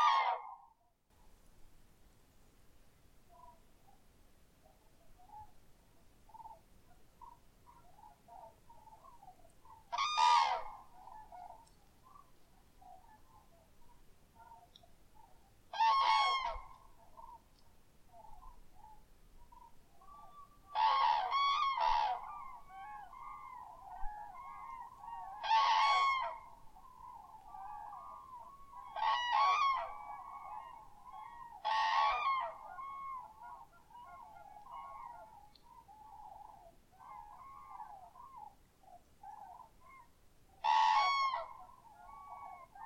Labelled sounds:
Common Crane (Grus grus)
- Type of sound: call